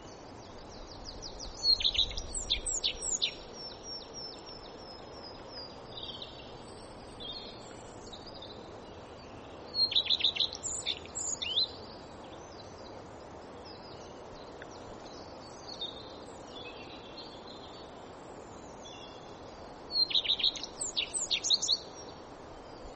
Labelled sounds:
Common Redstart (Phoenicurus phoenicurus)
- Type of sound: song